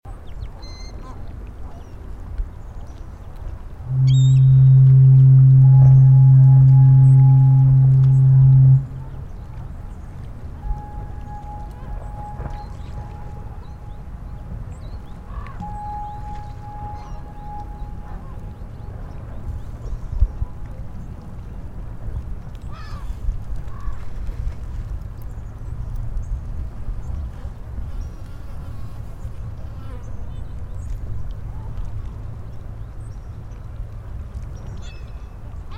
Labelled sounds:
California Gull (Larus californicus)
- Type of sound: call
- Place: Rocky Point Bird Observatory, Metchosin, Vancouver Island, BC, Canada
- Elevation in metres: 0
- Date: 2012-08-13 09:42
- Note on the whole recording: including rough, scraping calls from HY cali's. Recorded on a Marantz PMD661 recorder using a Sennheiser ME66 microphone